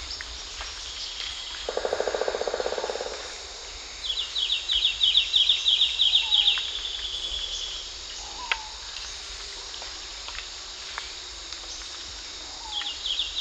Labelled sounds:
Lemon-chested Greenlet (Hylophilus thoracicus)
- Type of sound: song